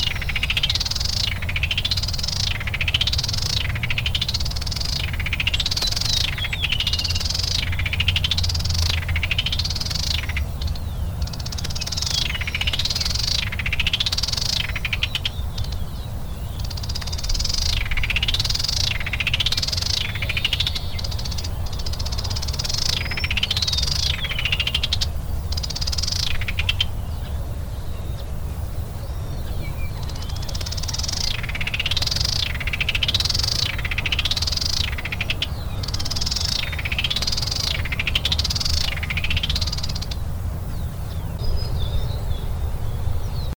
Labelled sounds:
Apolinar's Wren (Cistothorus apolinari)